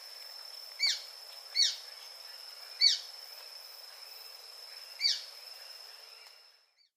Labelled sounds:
Silvery-flanked Antwren (Myrmotherula luctuosa)
- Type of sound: call
- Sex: male
- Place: Reserva Ecológica de Guapi Açu (REGUA), RJ, Brazil
- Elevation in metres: 30
- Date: 2015-10-04 08:00